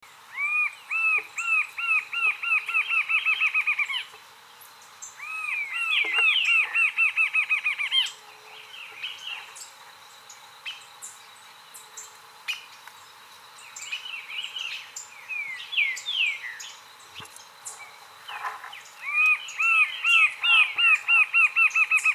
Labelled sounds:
Rufous-capped Antshrike (Thamnophilus ruficapillus)
- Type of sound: song
- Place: Botelhos, Minas Gerais, Brazil
- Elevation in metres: 900
- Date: 2020-08-28 06:30